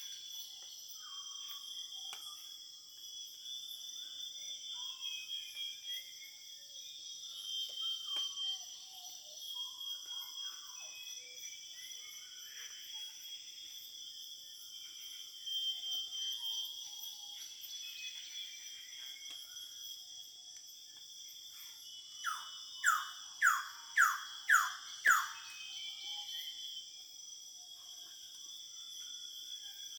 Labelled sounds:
Wilson's Bird-of-paradise (Diphyllodes respublica)
- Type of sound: call
- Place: Batanta, Raja Ampat Regency, West Papua, Indonesia
- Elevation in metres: 20
- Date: 2020-12-25 07:30